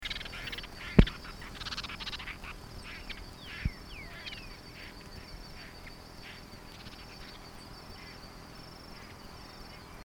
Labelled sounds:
Sharp-tailed Grass Tyrant (Culicivora caudacuta)
- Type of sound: song
- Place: Serra do Navio. Luminárias, Minas Gerais, Brazil
- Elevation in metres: 1200
- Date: 2013-10-21 05:51
- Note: A couple